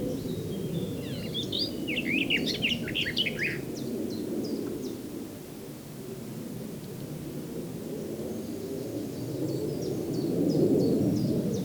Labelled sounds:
Garden Warbler (Sylvia borin)
- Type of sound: song